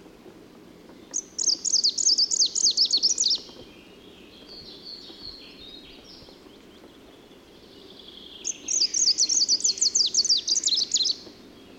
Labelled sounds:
Greenish Warbler (Phylloscopus trochiloides)
- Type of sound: song